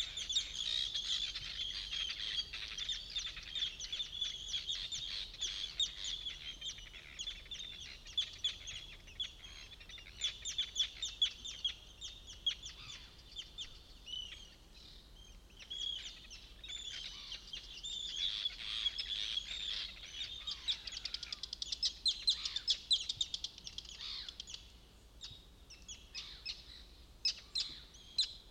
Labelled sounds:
Arctic Tern (Sterna paradisaea)